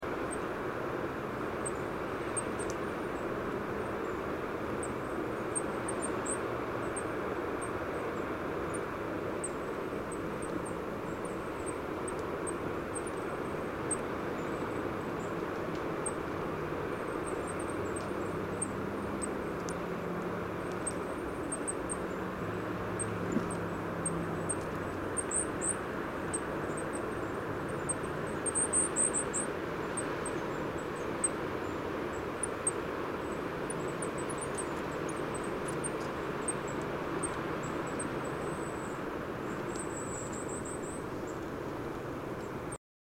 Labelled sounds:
Common Firecrest (Regulus ignicapilla)
- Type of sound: call
- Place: Doizieux, Loire, Auvergne-Rhône-Alpes, France
- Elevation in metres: 1200
- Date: 2019-12-26 16:30